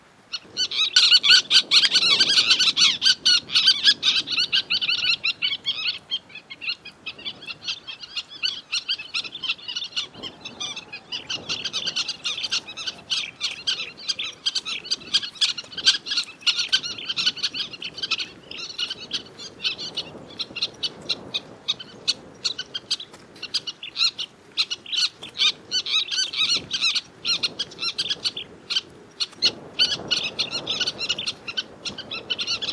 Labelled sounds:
Yellow-billed Tern (Sternula superciliaris)
- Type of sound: alarm call, flight call
- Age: adult
- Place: Mostardas, Rio Grande do Sul, Brazil
- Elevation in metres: 10
- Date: 2021-11-09 18:11
- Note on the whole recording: Resposta de stress ao aproximarmos da região do ninhal